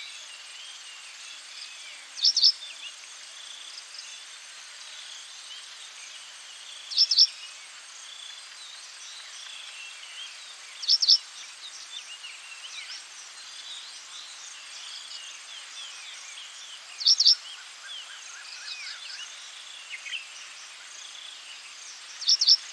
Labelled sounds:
Paddyfield Pipit (Anthus rufulus)